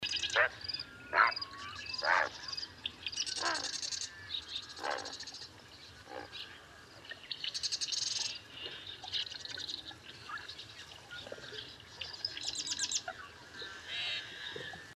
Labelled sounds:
Great Blue Heron (Ardea herodias)
- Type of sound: flight call
- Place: Bear River Migratory Bird Refuge, Box Elder County, UT, United States
- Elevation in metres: 1300
- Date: 2018-06-15 06:22